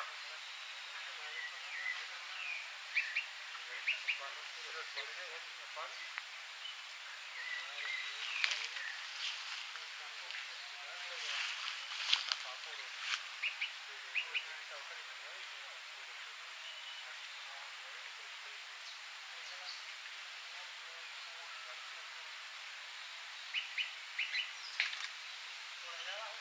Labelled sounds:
Yellow Tyrannulet (Capsiempis flaveola)
- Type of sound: call